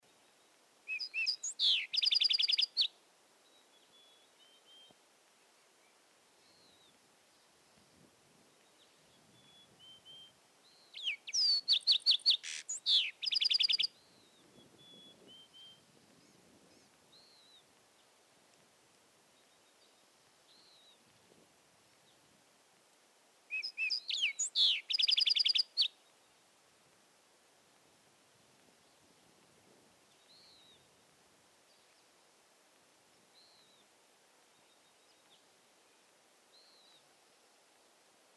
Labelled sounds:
Lark Sparrow (Chondestes grammacus)
- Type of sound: song
- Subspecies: strigatus
- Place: Santa Ana River Valley, San Bernardino Mountains, United States
- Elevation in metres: 1800
- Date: 2001-06-03 07:00